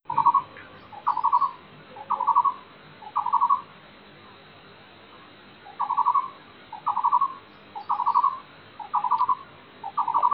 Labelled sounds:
Indochinese Barbet (Psilopogon annamensis)
- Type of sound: song
- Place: Ho Tuyen Lam, Da Lat, Vietnam
- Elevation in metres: 1400
- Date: 2023-02-28 16:30